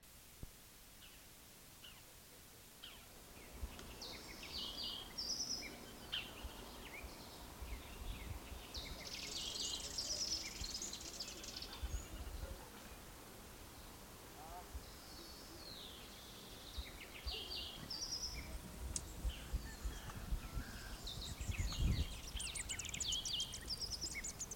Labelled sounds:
Golden-bellied Starfrontlet (Coeligena bonapartei)
- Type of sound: call, song
- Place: Cundinamarca, Subachoque, Finca El Cerro, Colombia
- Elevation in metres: 2900
- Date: 2000-01-14 7:30